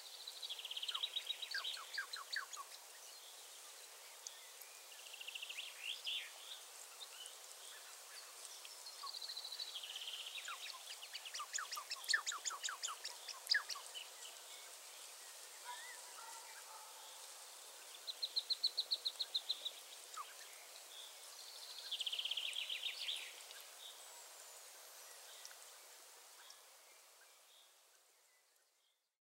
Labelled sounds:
Common Shelduck (Tadorna tadorna)
- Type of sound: call